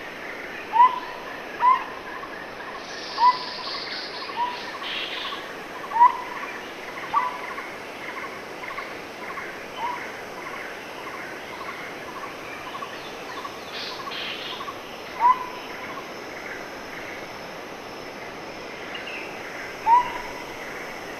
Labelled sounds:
Green-eared Barbet (Psilopogon faiostrictus)
- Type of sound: call